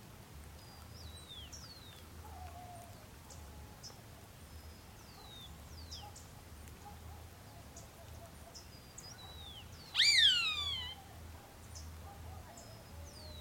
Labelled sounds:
Roadside Hawk (Rupornis magnirostris)
- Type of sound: call